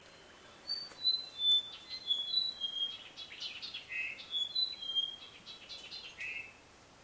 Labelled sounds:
Brown-throated Wattle-eye (Platysteira cyanea)
- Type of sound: song
- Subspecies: cyanea
- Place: Shai Hills Reserve, Ghana
- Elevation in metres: 80
- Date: 2017-11-23 09:15